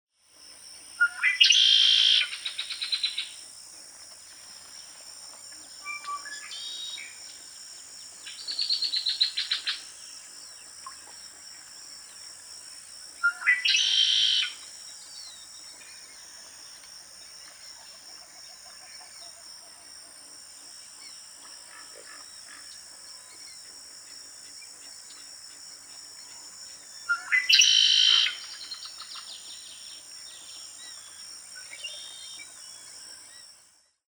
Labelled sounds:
Red-winged Blackbird (Agelaius phoeniceus)
- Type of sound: call, song
- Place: Orlando Wetlands, Christmas, Orange County, Florida, United States
- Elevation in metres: 0
- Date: 2014-04-27 08:56